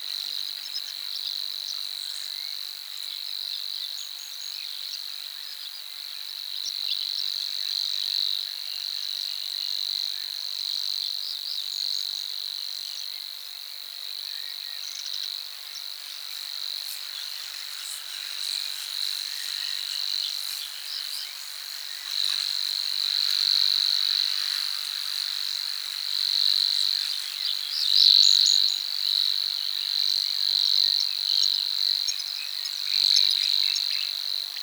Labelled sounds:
Savi's Warbler (Locustella luscinioides)
- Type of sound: song